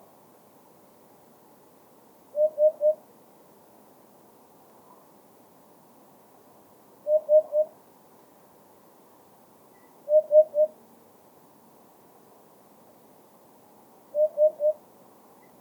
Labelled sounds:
Eurasian Hoopoe (Upupa epops)
- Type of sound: song